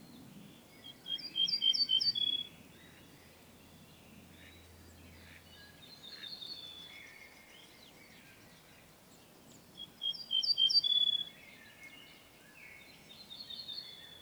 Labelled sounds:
Ortolan Bunting (Emberiza hortulana)
- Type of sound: song
- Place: Gmina Rydzyna (near Kąkolewo), Leszno County, Greater Poland Voivodeship, Poland
- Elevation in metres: 110
- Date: 2023-05-02 18:52
- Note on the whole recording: Edge of coniferous forest adjacent to arable field. Bird singing from a oak top. Another male (also on recording) singing nearby. No edit